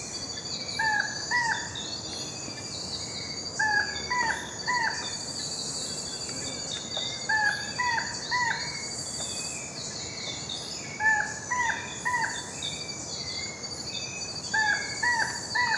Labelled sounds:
Lined Forest Falcon (Micrastur gilvicollis)
- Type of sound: song